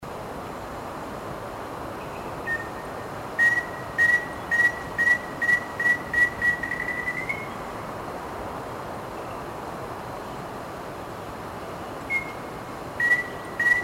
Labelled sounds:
Chestnut-naped Antpitta (Grallaria nuchalis)
- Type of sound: song
- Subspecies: nuchalis
- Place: Zamora-Chinchipe: Reserva Tapichalaca, Ecuador
- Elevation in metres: 2450
- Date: 2005-08-31 10:00